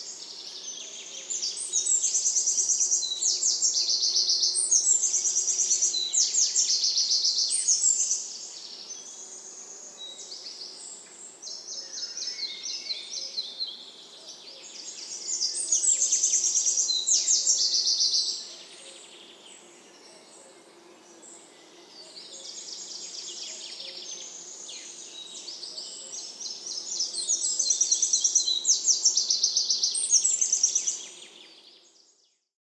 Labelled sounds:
Eurasian Wren (Troglodytes troglodytes)
- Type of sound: song